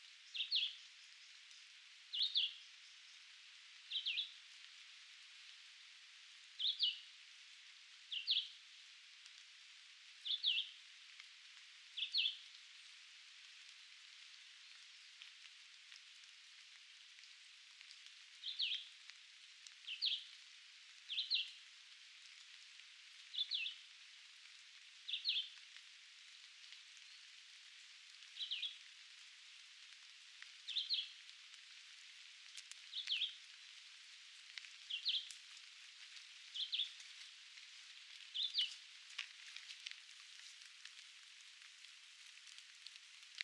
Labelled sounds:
Red-eyed Vireo (Vireo olivaceus)
- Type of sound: song